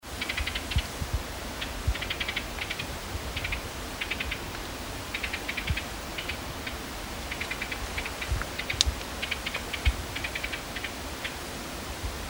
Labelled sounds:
Bar-winged Wood Wren (Henicorhina leucoptera)
- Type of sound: alarm call
- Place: Zamora-Chinchipe: above 'Cabañas Yankuam' 2 km S Las Orchideas, Nangaritza Valley, Ecuador
- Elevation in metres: 1600
- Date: 2008-02-11 07:30
- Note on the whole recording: Undergrowth of humid forest